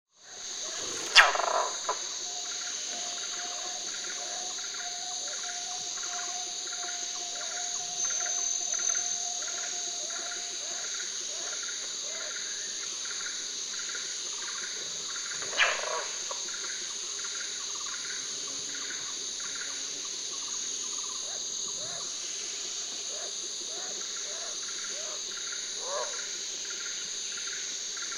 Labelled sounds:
Red-bearded Bee-eater (Nyctyornis amictus)